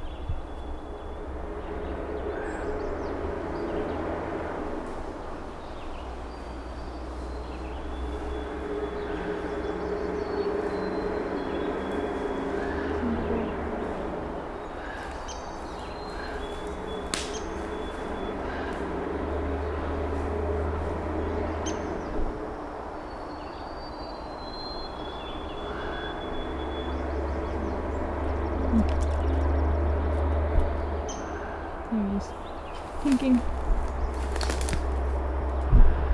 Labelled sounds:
White-throated Sparrow (Zonotrichia albicollis)
- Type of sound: song